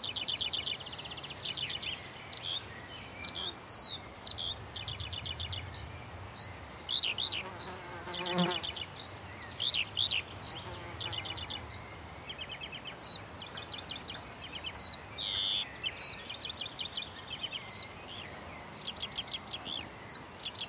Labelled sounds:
Eurasian Skylark (Alauda arvensis)
- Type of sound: song